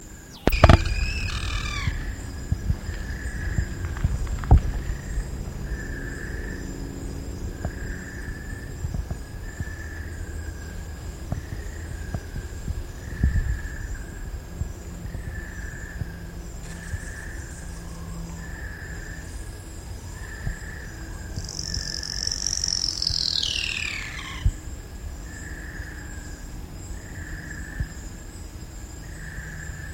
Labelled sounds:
Greater Sooty Owl (Tyto tenebricosa)
- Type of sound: call
- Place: New South Wales; Strickland State Forest, Australia
- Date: 2000-01-15